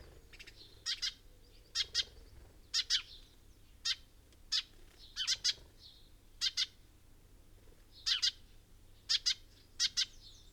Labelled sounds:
Eurasian Tree Sparrow (Passer montanus)
- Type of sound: call